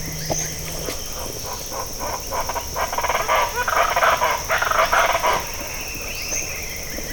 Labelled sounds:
West Mexican Chachalaca (Ortalis poliocephala)
- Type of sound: call
- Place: San Andrés de la Cal, Morelos, Mexico
- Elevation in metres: 1600
- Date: 2020-08-22 07:00
- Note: micrófono parabólico MA1Len 13" en Tascam DR-40X